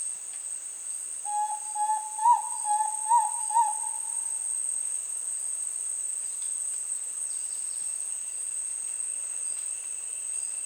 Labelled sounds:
Spotted Antpitta (Hylopezus macularius)
- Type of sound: song
- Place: Zintete Lodge, Sipaliwini, Suriname
- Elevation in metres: 70
- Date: 2023-04-07 16:12